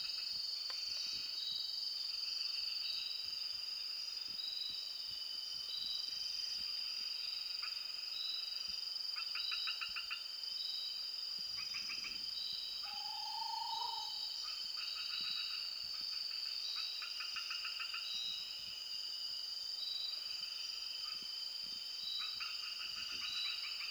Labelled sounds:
Banggai Scops Owl (Otus mendeni)